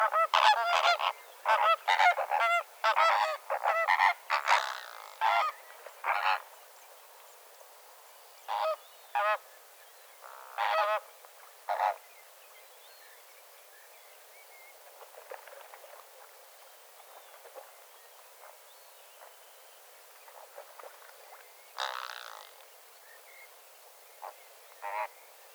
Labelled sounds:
Greater Flamingo (Phoenicopterus roseus)
- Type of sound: call, flight call
- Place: Canal de l'étang de Campignol (near Gruissan), Aude, Occitanie, France
- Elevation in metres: 0
- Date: 2023-05-25 20:00